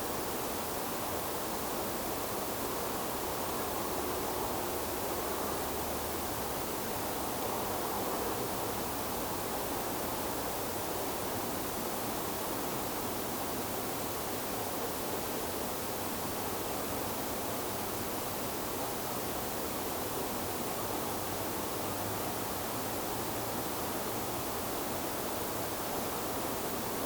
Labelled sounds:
Tawny Owl (Strix aluco)
- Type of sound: song